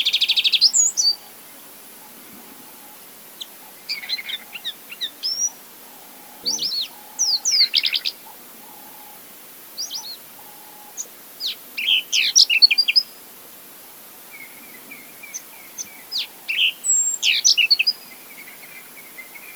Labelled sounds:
Sabota Lark (Calendulauda sabota)
- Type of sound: song